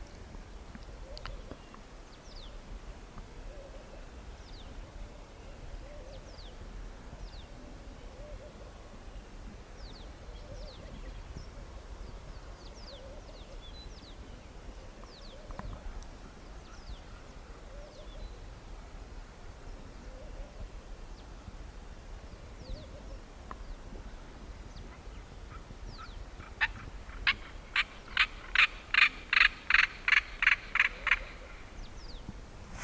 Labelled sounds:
Northern Black Korhaan (Afrotis afraoides)
- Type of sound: call